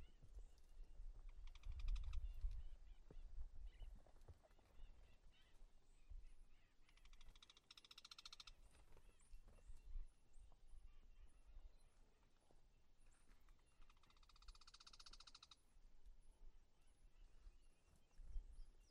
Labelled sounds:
Flammulated Treehunter (Thripadectes flammulatus)
- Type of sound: song